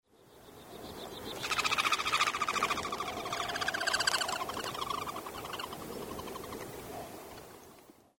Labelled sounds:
Black-winged Ground Dove (Metriopelia melanoptera)
- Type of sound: wingbeats
- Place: Farellones-Valle Nevado Road, Chile
- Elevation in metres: 2340
- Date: 2007-11-04 14:00
- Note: 3-4 individuals were flushed